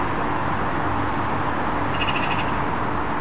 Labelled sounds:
Eurasian Magpie (Pica pica)
- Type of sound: alarm call
- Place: Reims, Marne., France
- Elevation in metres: 100
- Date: 2019-03-13 19:00